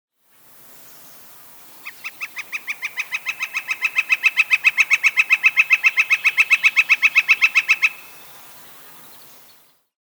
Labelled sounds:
Northern Flicker (Colaptes auratus)
- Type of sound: call
- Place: Mount Laguna, Desert View Rd, San Diego County, California, United States
- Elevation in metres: 1800
- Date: 2021-05-10 10:48